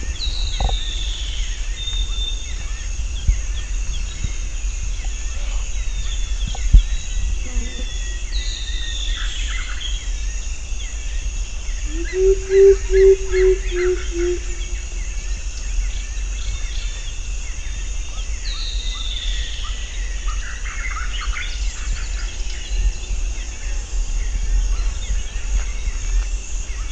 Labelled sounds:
Black-throated Coucal (Centropus leucogaster)
- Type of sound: song